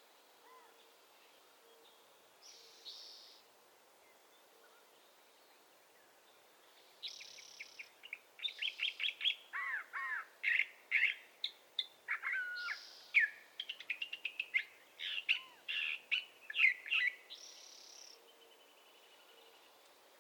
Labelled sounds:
California Thrasher (Toxostoma redivivum)
- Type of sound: song